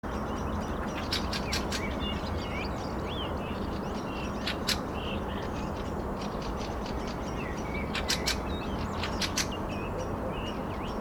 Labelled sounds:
Fieldfare (Turdus pilaris)
- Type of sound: alarm call, call
- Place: Cheboksary, gorod Cheboksary, Республика Чувашская - Чувашия, Russian Federation
- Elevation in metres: 190
- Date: 2020-04-14 19:30